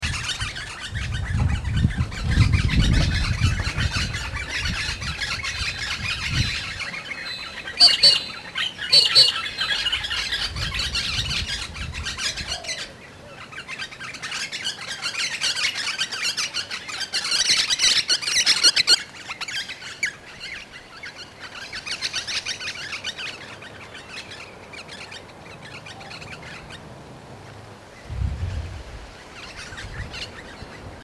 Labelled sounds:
Eastern Rosella (Platycercus eximius)
- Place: Banora Point, New South Wales, Australia
- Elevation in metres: 0
- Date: 2021-12-30 16:30
- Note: A small family group calling as they fly through suburban back yards